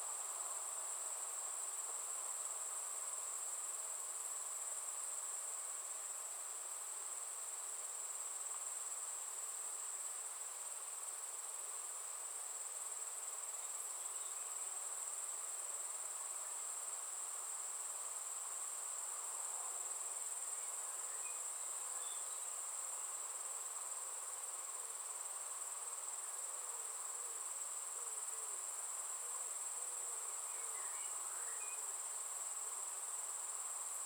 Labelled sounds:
Common Blackbird (Turdus merula)